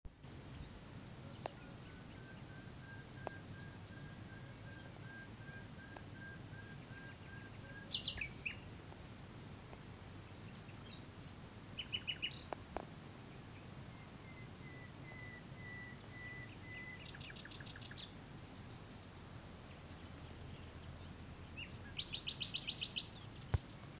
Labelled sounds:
Common Nightingale (Luscinia megarhynchos)
- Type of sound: song
- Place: Monte da Ribeira, Cachopo, Tavira, Faro, Portugal
- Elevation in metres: 150
- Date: 2018-04-27 15:15